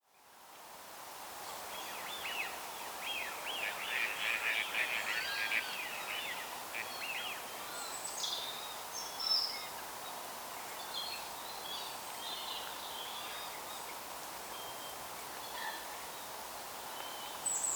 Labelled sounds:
Gadwall (Mareca strepera)
- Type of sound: call
- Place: Coombe Country park, Coventry, Warwickshire, England, United Kingdom
- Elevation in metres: 80
- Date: 2020-10-17 17:29